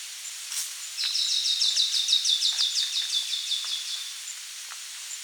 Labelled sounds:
White-chinned Thrush (Turdus aurantius)
- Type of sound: flight call
- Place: Ecclesdown Road, Portland Parish, Jamaica
- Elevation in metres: 140
- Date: 2018-07-13 09:30